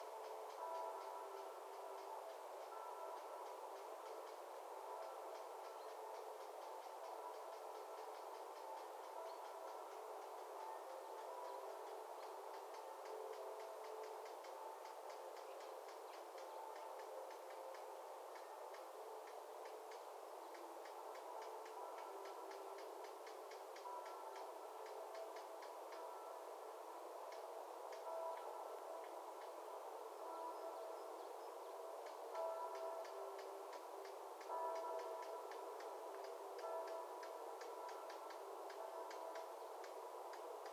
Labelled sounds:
Eurasian Blackcap (Sylvia atricapilla)
- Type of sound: call
- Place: Siebentischwald, Augsburg, Bavarian Swabia, Bavaria, Germany
- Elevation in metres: 500
- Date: 2015-09-05 07:00
- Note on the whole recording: in mixed forest - :sound was trapped